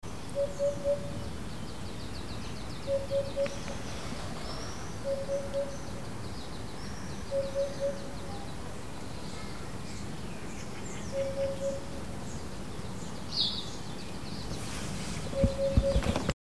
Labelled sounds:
Eurasian Hoopoe (Upupa epops)
- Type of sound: song
- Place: Parc de la Font dels Oms (near Cardedeu), Barcelona, Catalunya, Spain
- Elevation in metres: 220
- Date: 2021-03-19 11:00